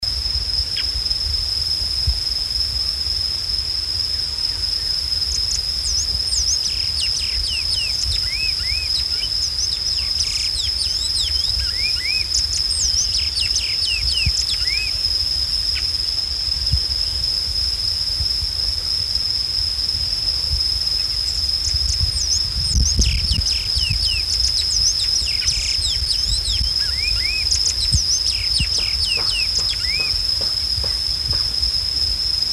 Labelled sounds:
Black-billed Seed Finch (Sporophila atrirostris)
- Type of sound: call, song
- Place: Zamora-Chinchipe: Bellavista, Palanda-Zumba road, Ecuador
- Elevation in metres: 1380
- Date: 2003-02-07 17:10